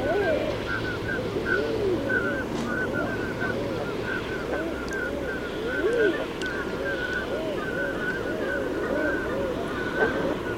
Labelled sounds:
Common Scoter (Melanitta nigra)